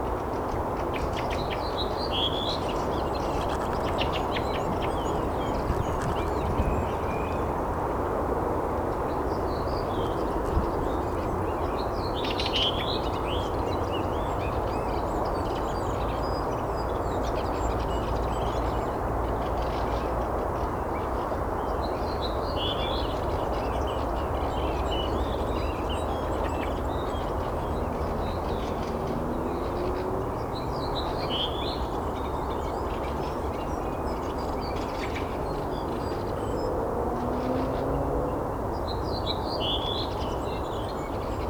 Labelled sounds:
Redwing (Turdus iliacus)
- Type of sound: song